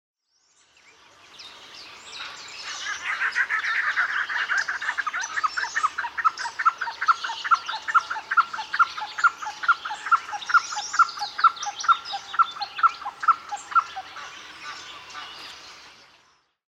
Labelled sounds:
Black-billed Barbet (Lybius guifsobalito)
- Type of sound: duet, song
- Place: Lake Awassa, Ethiopia
- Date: 2015-12-18 6:30